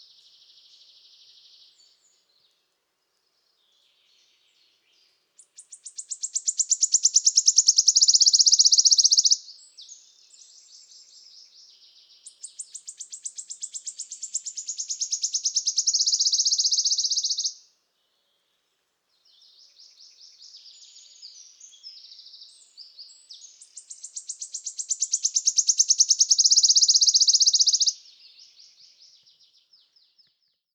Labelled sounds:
Wood Warbler (Phylloscopus sibilatrix)
- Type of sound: song